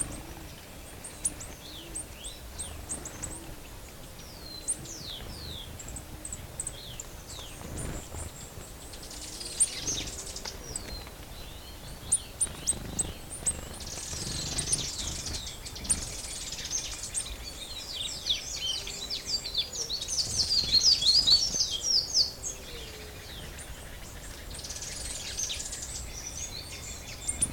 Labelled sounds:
Golden-fronted Whitestart (Myioborus ornatus)